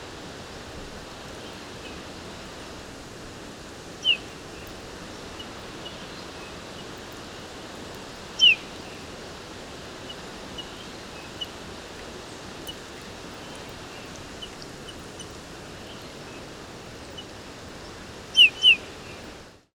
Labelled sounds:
Orange Bullfinch (Pyrrhula aurantiaca)
- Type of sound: call